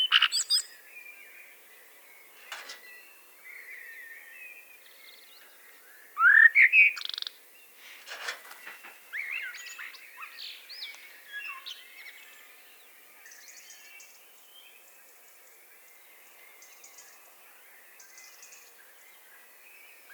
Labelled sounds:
Common Blackbird (Turdus merula)